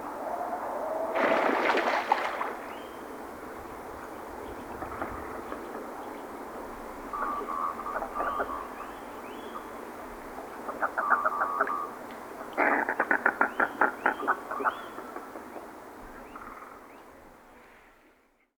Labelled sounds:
Common Merganser (Mergus merganser)
- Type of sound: call